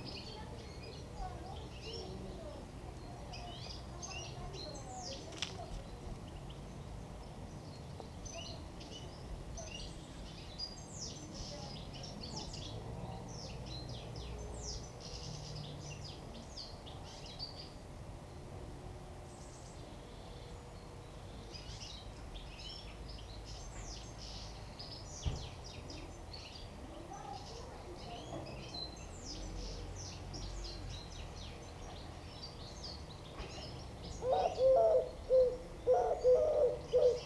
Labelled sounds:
Eurasian Collared Dove (Streptopelia decaocto)
- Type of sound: song